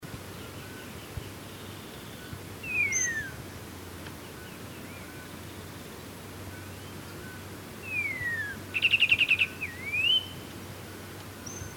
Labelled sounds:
Black-winged Saltator (Saltator atripennis)
- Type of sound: song
- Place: Guayas: above Naranjal on Molleturo road, Ecuador
- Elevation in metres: 890
- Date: 1990-09-27